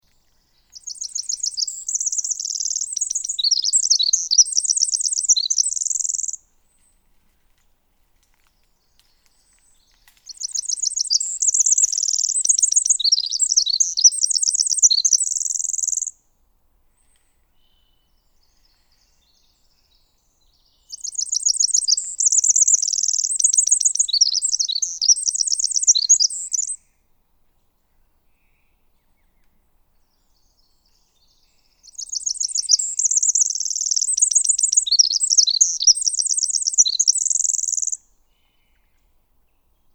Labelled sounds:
Pacific Wren (Troglodytes pacificus)
- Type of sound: song
- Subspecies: pacificus
- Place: United States Cougar Mountain Regional Wildland Park, King Co., Washington, United States
- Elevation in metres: 430
- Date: 2011-04-20 07:45